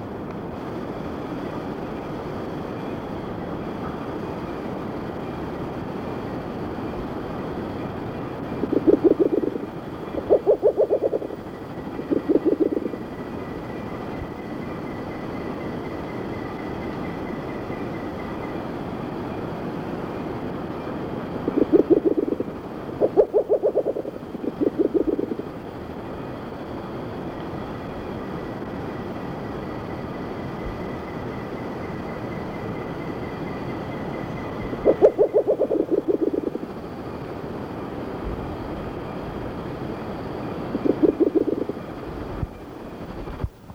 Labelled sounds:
Tawny-browed Owl (Pulsatrix koeniswaldiana)
- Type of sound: song